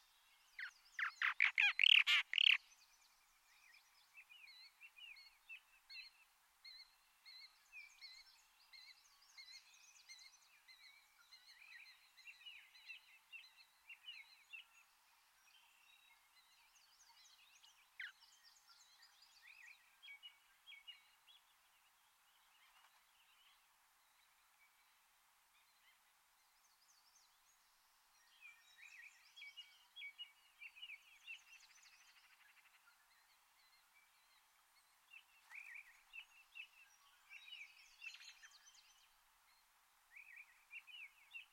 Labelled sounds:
Purple Martin (Progne subis)
- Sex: male
- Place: 3 km south of Fishing Lake, SK, Canada
- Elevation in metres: 550
- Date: 2015-06-10 17:36
- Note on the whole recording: Long pause between calls. Recorded using a Sennheiser ME64 /K6 mic and a Olympus LS-14 recorder. Modifications: Frequency 0 to 800 removed. Click removed. PUMA was atop a light post in yard. Microphone was approximately 5 meters away from bird during recording. Same individual as XC278201 & XC278203